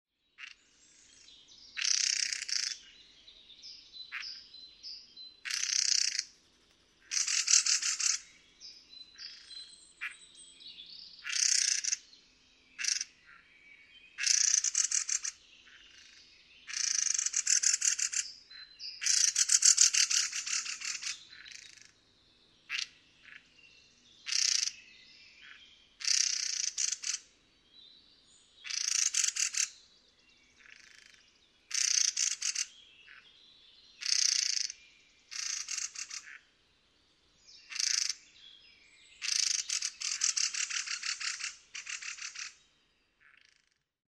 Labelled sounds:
Mistle Thrush (Turdus viscivorus)
- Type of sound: alarm call
- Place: Ängelholm, Skåne län, Sweden
- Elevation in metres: 170
- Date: 2015-06-13 10:00
- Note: Two ads calling and/or alarming at probable breeding site